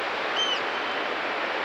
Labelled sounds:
Eurasian Oystercatcher (Haematopus ostralegus)
- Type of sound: nocturnal flight call
- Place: Île-de-Sein, Finistère, Bretagne, France
- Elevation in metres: 0
- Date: 2019-10-08 01:00